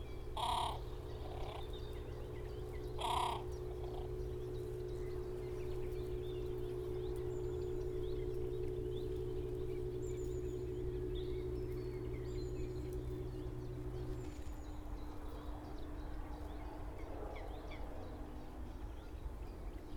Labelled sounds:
Great Crested Grebe (Podiceps cristatus)
- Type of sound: call